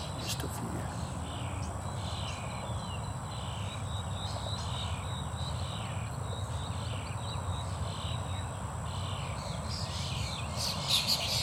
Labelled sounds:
Common Starling (Sturnus vulgaris)